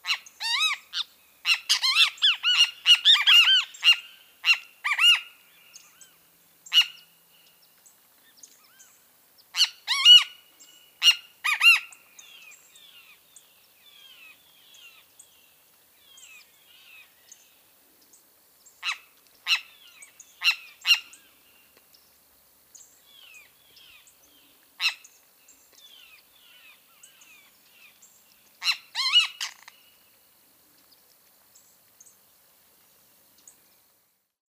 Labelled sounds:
Great Kiskadee (Pitangus sulphuratus)
- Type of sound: call